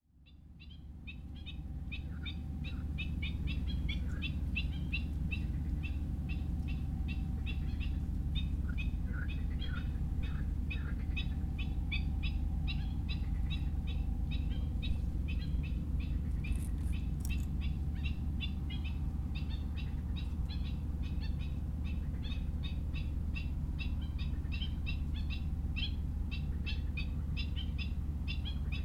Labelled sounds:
Black-winged Stilt (Himantopus himantopus)
- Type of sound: alarm call
- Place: Krčmaň, Olomouc, Olomoucký kraj, Czech Republic
- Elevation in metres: 200
- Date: 2020-07-22 08:30